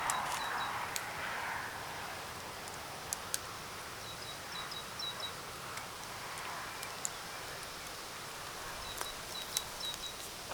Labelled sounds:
Great Tit (Parus major)
- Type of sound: song
- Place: Conceição de Tavira, Tavira, Faro, Portugal
- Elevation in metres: 90
- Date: 2019-03-23 17:07